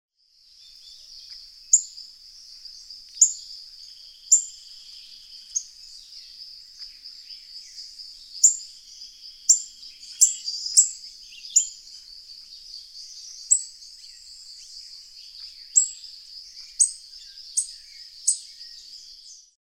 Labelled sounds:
Yellow-olive Flatbill (Tolmomyias sulphurescens)
- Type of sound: song
- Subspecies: exortivus
- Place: Casa Maria, Carabobo 700 -, Venezuela
- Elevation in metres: 750
- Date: 2003-07-22 07:00